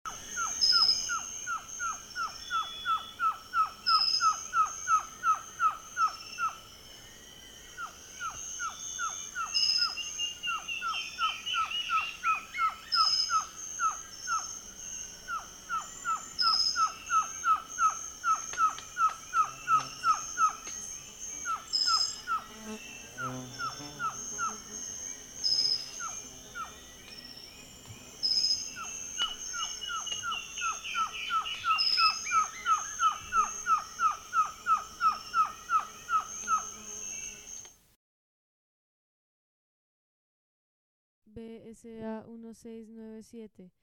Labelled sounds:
Green-backed Trogon (Trogon viridis)